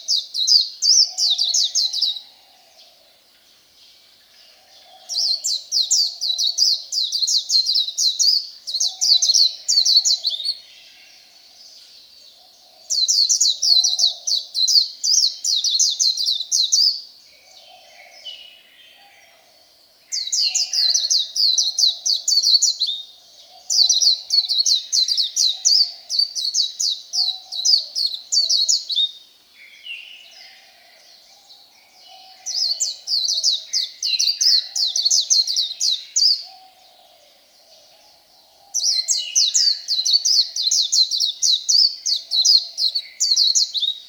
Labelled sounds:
Swinhoe's White-eye (Zosterops simplex)